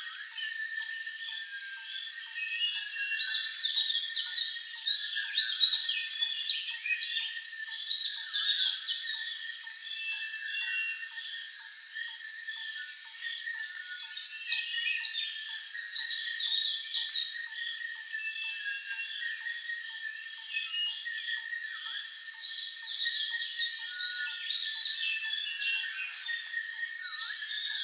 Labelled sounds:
Green Crombec (Sylvietta virens)
- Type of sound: song